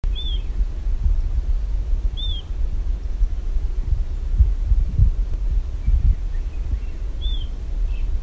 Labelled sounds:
Mistletoe Tyrannulet (Zimmerius parvus)
- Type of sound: call
- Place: University of Georgia, Costa Rica
- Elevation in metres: 1100
- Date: 2017-10-15 13:30